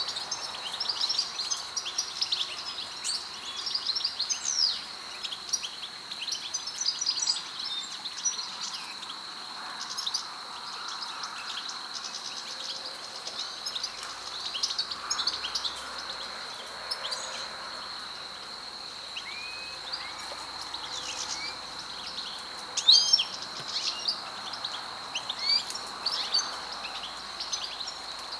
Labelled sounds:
European Goldfinch (Carduelis carduelis)